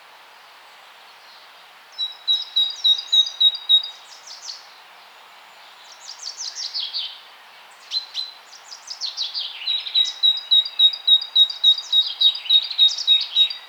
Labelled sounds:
Great Tit (Parus major)